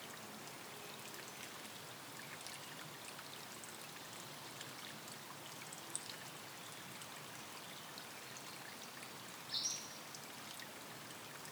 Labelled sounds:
Acadian Flycatcher (Empidonax virescens)
- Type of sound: song